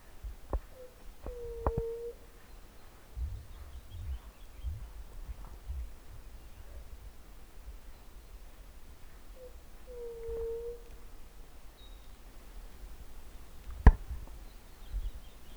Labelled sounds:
White-tipped Dove (Leptotila verreauxi)
- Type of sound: song